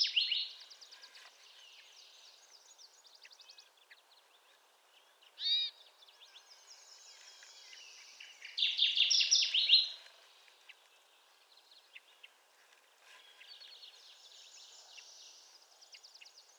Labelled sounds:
Kirtland's Warbler (Setophaga kirtlandii)
- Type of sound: song